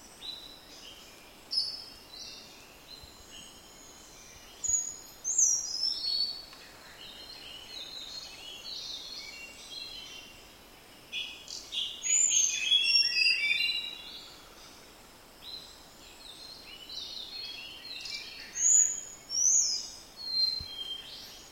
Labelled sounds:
White-throated Jungle Flycatcher (Vauriella albigularis)
- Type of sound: song